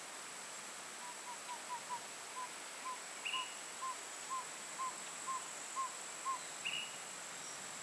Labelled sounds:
Mountain Pygmy Owl (Glaucidium gnoma)
- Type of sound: song
- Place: Carretera 16--KM 286, Yécora, Sonora, Mexico
- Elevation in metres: 1700
- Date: 2015-08-14 16:15
- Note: High pass filter ran and amplified. Very mixed pine-oak. Had been doing Mountain Pygmy Owl calls prior to this. This recording was clipped from XC283530 part of a pair of owls. Same individuals as in XC283532 and XC284074